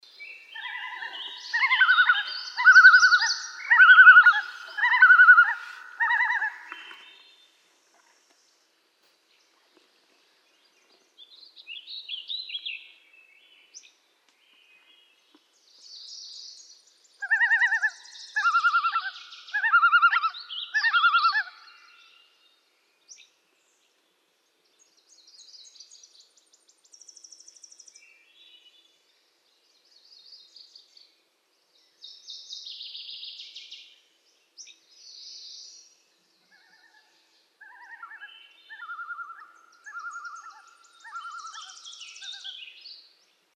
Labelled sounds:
Common Loon (Gavia immer)
- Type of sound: flight call
- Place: Heather-Dina Provincial Park, near Mackenzie, British Columbia, Canada
- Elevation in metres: 700
- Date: 2014-06-21 05:35
- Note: 3rd recording of this individual